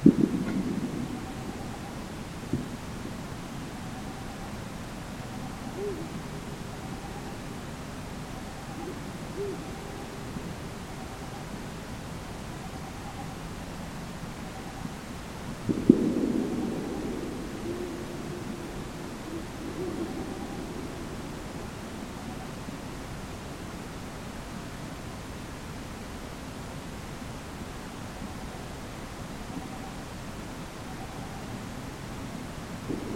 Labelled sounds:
Ural Owl (Strix uralensis)
- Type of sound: song